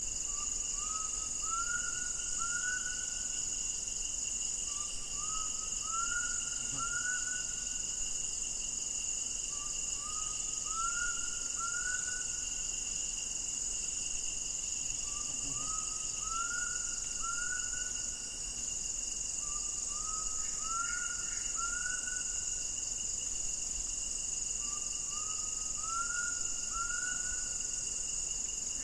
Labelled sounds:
Black Cuckoo (Cuculus clamosus)
- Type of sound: song
- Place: Parc National de la Forêt de Taï, Ivory Coast
- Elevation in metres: 130
- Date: 2015-03-03 16:00